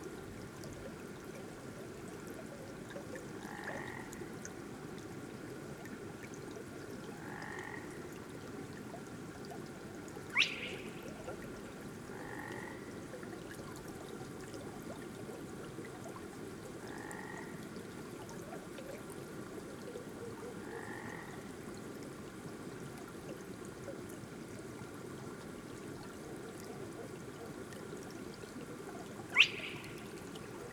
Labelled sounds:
Spotted Crake (Porzana porzana)
- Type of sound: call